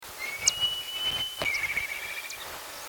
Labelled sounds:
Black Kite (Milvus migrans)
- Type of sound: call
- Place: Larache, Morocco
- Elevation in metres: 0
- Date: 2009-06-14